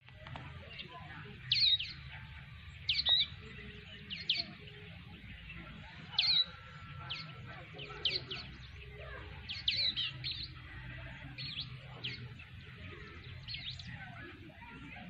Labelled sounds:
Kenya Sparrow (Passer rufocinctus)
- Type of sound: call
- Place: Mandegee farm, oloitoktok, Kenya
- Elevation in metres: 1500
- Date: 2021-02-14 09:12